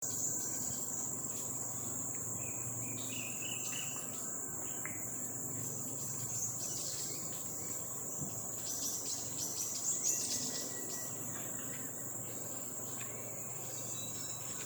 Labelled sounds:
Orange-breasted Fig Parrot (Cyclopsitta gulielmitertii)
- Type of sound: duet, song
- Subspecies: gulielmitertii
- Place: Aimas, Sorong Regency, West Papua, Indonesia
- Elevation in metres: 10
- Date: 2023-08-15 07:00